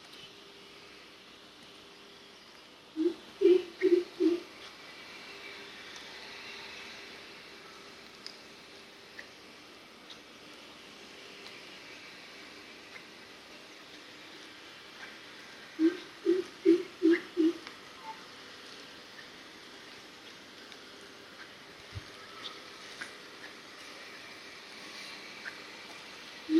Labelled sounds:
Greater Coucal (Centropus sinensis)
- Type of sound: call